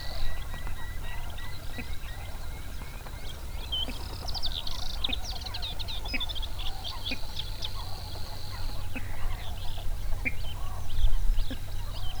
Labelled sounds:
Water Rail (Rallus aquaticus)